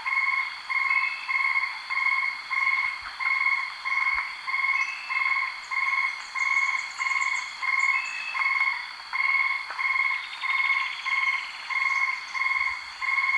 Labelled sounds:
Tatama Tapaculo (Scytalopus alvarezlopezi)
- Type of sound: song